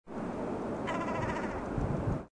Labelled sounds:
Yellow-legged Gull (Larus michahellis)
- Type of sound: song
- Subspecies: atlantis
- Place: Montaña Clara, Lanzarote, Las Palmas, Canary Islands, Spain
- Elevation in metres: 200
- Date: 2020-01-31 05:00